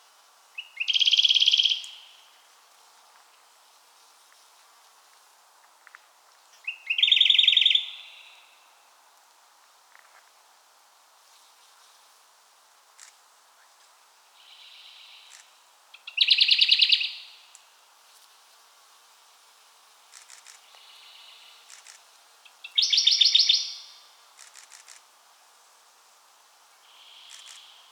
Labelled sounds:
Radde's Warbler (Phylloscopus schwarzi)
- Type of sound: song
- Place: Irkutsky District, Irkutsk Oblast, Russian Federation
- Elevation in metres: 550
- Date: 2019-06-16 18:00